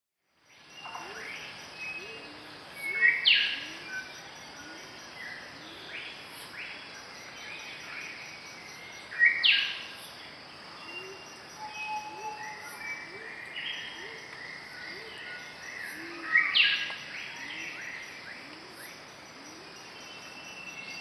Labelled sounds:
Black-sided Robin (Poecilodryas hypoleuca)
- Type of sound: song
- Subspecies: steini
- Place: Kota Waisai, Kabupaten Raja Ampat, Papua Barat, Indonesia
- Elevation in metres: 30
- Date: 2019-08-27 06:30